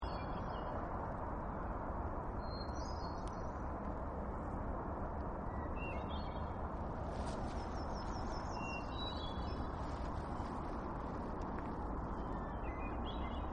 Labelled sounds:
Hermit Thrush (Catharus guttatus)
- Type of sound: song
- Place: Halifax, Halifax Regional Municipality, Nova Scotia, Canada
- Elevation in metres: 60
- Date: 2015-05-04 07:00
- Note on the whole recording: Traffic noise in background. File not modified except shortened. During the first portion of recording the gain was turned down (a mistake). Habitat: Acadian forest Clear day, bird singing from top of tall hemlock tree